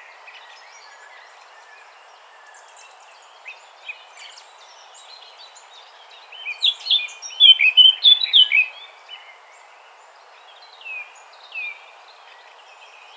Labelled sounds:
Eurasian Blackcap (Sylvia atricapilla)
- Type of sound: song